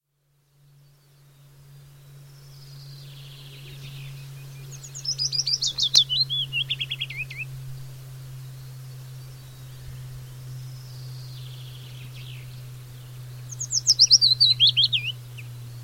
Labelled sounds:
Willow Warbler (Phylloscopus trochilus)
- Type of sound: song
- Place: Neringa, Lithuania
- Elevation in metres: 0
- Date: 2005-05-26 10:30